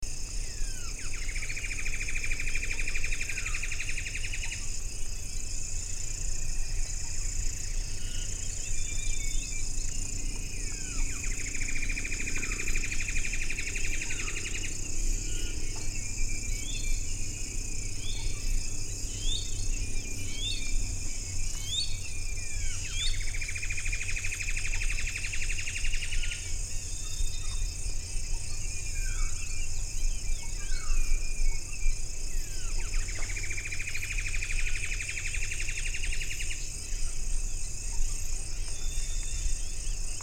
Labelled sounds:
Common Paradise Kingfisher (Tanysiptera galatea)
- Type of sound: song
- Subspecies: browningi
- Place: Foli, Halmahera, Indonesia
- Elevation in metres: 130
- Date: 2009-09-01